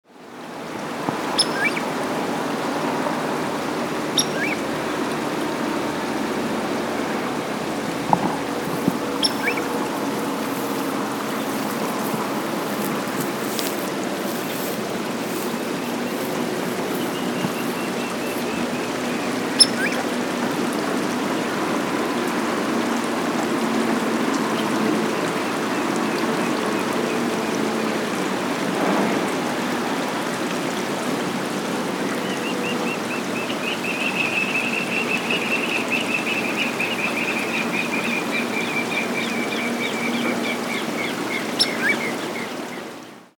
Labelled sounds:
Groove-billed Ani (Crotophaga sulcirostris)
- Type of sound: song
- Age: adult
- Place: Hoya de Loja, Parque Industrial, Ecuador
- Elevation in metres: 2000
- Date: 2017-09-06 08:00